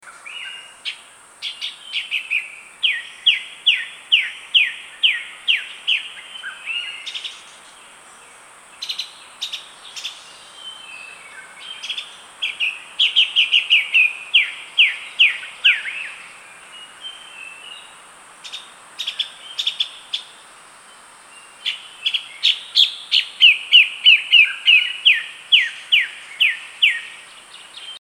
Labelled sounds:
Sharpe's Greenbul (Phyllastrephus alfredi)
- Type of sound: song
- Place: Manyenjere forest, Nyika NP, Zambia
- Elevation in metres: 2100
- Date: 2023-10-06